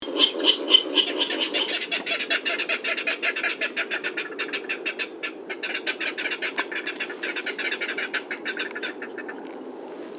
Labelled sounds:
Ridgway's Rail (Rallus obsoletus)
- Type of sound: call
- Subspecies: yumanensis
- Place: Imperial Dam, Imperial Co., California, United States
- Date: 2009-01-03 07:00
- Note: grunting calls followed by clapper calls